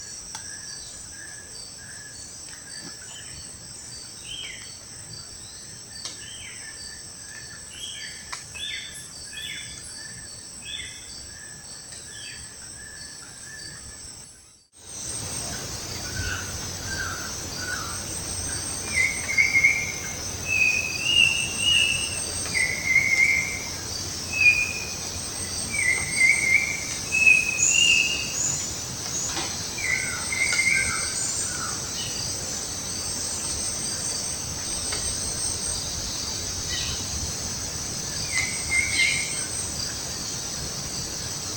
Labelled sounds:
Yellow-backed Oriole (Icterus chrysater)
- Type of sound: song